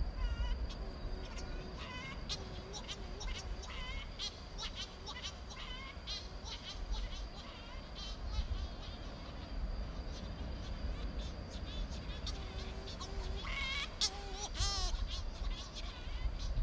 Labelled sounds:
Cory's Shearwater (Calonectris borealis)
- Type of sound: song